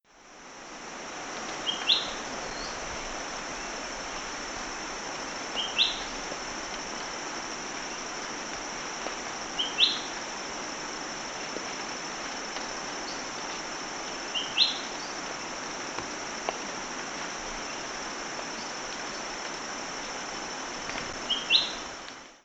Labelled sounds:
Blue-winged Leafbird (Chloropsis moluccensis)
- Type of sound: song
- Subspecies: viridinucha
- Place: Sarawak; Sri Aman Division, Batang Ai National Park, Lubang Baya field station, Malaysia
- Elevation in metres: 150
- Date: 2017-10-01 09:45
- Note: near second growth clearing with ferns at forest edge Field Number: SWK2017 JRS 72